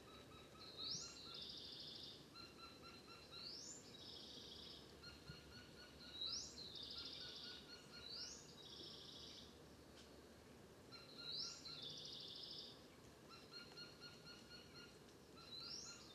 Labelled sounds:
Gila Woodpecker (Melanerpes uropygialis)